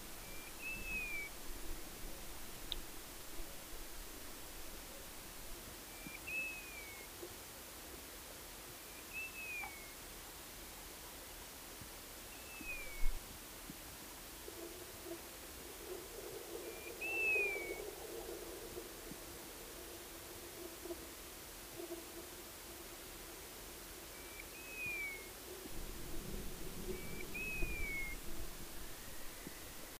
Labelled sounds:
European Golden Plover (Pluvialis apricaria)